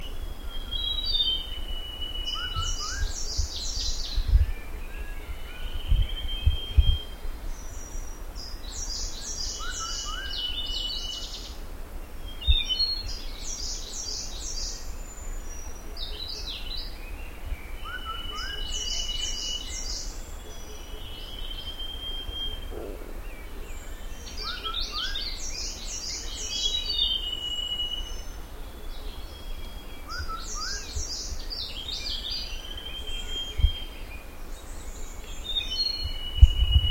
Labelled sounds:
White-tailed Robin (Myiomela leucura)
- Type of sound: song
- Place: Hunan province, Ba Da Gong Shan, China
- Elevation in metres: 1500
- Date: 2010-06-02